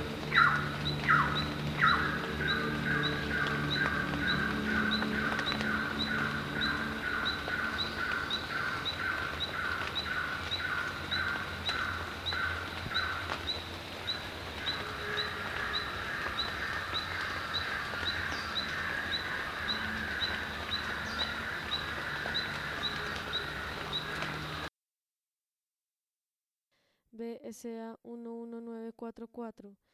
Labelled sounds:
Chestnut Wood Quail (Odontophorus hyperythrus)
- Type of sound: song